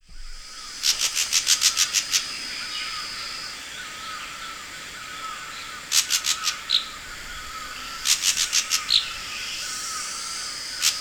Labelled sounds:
Ashy Drongo (Dicrurus leucophaeus)
- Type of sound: call
- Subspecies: bondi
- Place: Thikhong Substation, Thung Yai Naresuan Wildlife Sanctuary, Thailand
- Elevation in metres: 800
- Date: 2017-04-15 18:50